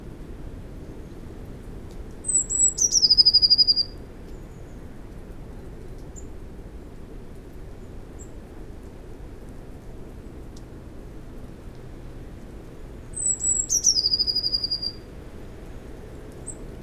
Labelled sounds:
Eurasian Blue Tit (Cyanistes caeruleus)
- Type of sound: song
- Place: Ryedale (near West Lutton), North Yorkshire, England, United Kingdom
- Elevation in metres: 100
- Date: 2015-01-21 08:18